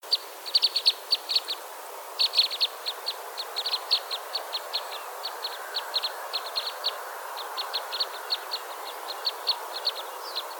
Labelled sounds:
Red Crossbill (Loxia curvirostra)
- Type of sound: call
- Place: Cape George Colony, Jefferson County, Washington, United States
- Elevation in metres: 60
- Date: 2020-08-01 08:00